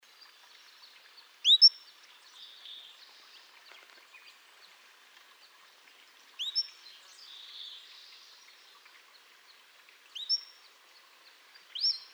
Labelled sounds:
Cordilleran Flycatcher (Empidonax occidentalis)
- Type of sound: song
- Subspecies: hellmayri
- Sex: male
- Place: Crest Trail, Chiricahua Mountains, United States
- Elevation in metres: 2600
- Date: 2015-05-20 08:04
- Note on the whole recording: singing from the top of a 10m broken off trunk; mostly male position notes, and no pure song, but some phrases like song phrases, e.g., after 3:12